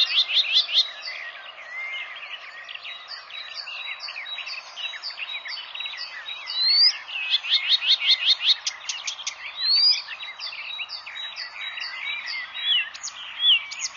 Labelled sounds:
Blyth's Reed Warbler (Acrocephalus dumetorum)